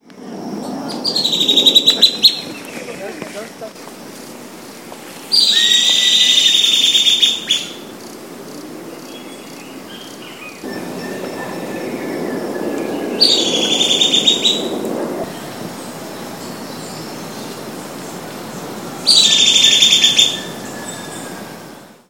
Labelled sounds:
Lesser Woodcreeper (Xiphorhynchus fuscus)
- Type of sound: song
- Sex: male
- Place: Serra da Cantareira State Park. São Paulo, Brazil
- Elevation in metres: 800
- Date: 2013-01-19 09:00
- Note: bird in the forest